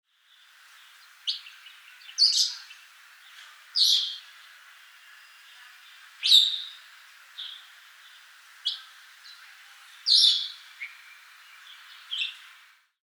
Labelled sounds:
Red-billed Starling (Spodiopsar sericeus)
- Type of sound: call
- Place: Tianlin Community, Shanghai, China
- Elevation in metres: 10
- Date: 2021-03-29 06:30